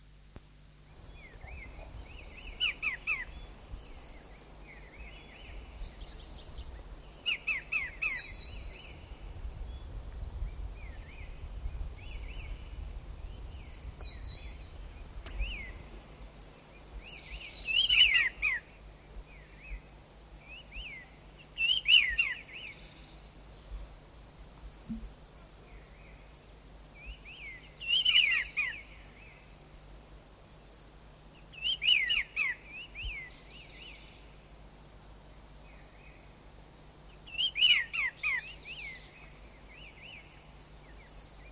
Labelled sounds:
Elliot's Laughingthrush (Trochalopteron elliotii)
- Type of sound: song
- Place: Jiuzhaigou, China
- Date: 1999-05-25
- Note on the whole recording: Previously published on AVoCet as AV5144. Certainty: 100%. ID determined by: not specifically indicated; recordist normally sees birds recorded and indicates if any question. GPS: xeno-canto